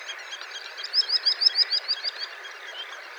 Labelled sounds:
Common Sandpiper (Actitis hypoleucos)
- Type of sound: call
- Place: Arrondissement des Sables-d'Olonne (near La Barre-de-Monts), Vendée, Pays de la Loire, Lim02, Le Marais Neuf, France
- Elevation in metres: 0
- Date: 2021-04-22 21:44